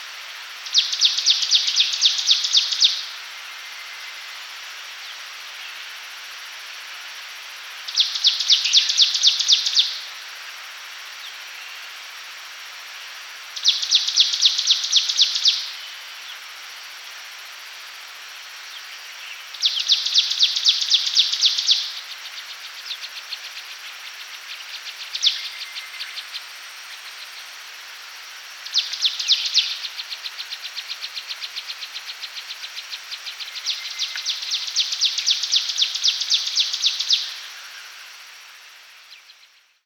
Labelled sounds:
Common Tailorbird (Orthotomus sutorius)
- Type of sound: song